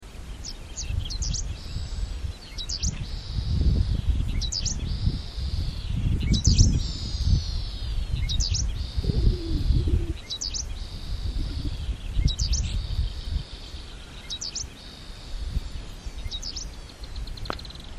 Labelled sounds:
Correndera Pipit (Anthus correndera)
- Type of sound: song
- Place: Banhado do Maçarico region, Rio Grande, Rio Grande do Sul, Brazil
- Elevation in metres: 4
- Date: 2011-12-13 08:00